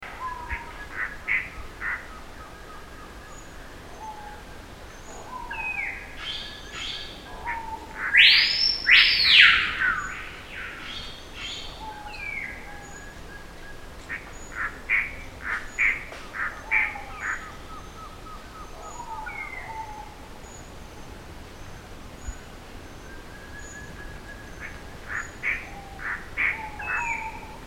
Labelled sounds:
Grey Antbird (Cercomacra cinerascens)
- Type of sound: song
- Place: Comodoro, Mato Grosso, Brazil
- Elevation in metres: 650
- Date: 2014-03-21 09:00